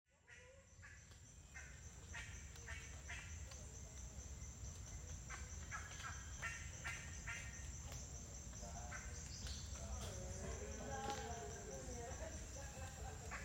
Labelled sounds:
Yellow-rumped Cacique (Cacicus cela)
- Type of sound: call
- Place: Pipeline road, Panama
- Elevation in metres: 50
- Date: 2021-12-28 07:30
- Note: Calls recorded along the Pipeline Road. Thanks Kent for the ID